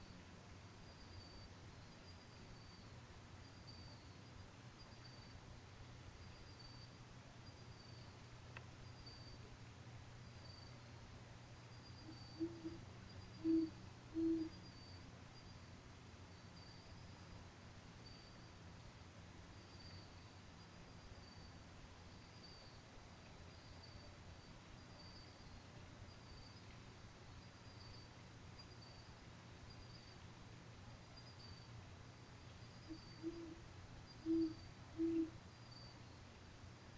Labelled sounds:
Great Horned Owl (Bubo virginianus)
- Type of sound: call
- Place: San Antonio de Oriente, Francisco Morazan, Honduras
- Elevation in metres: 800
- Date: 2013-11-03 03:30